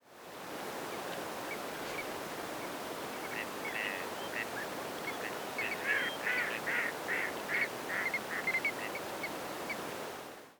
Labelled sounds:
Little Grebe (Tachybaptus ruficollis)
- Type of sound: flight call
- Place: Sääre, Saaremaa Parish, Saare maakond, Estonia
- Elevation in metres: 0
- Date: 2023-10-24 08:30